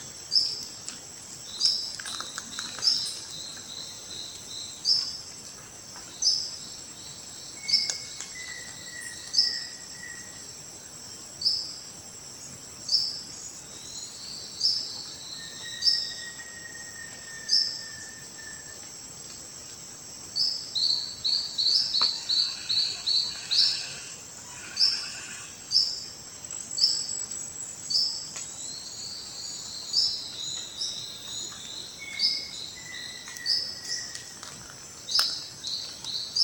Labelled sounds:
Black-capped Pygmy Tyrant (Myiornis atricapillus)
- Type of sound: song